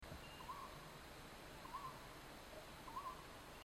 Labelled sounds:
Necklaced Barbet (Psilopogon auricularis)
- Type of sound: call
- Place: Bach Ma National Park, Vietnam
- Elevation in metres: 1000
- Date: 2016-01-14 16:30
- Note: A bird calling from forest beside a road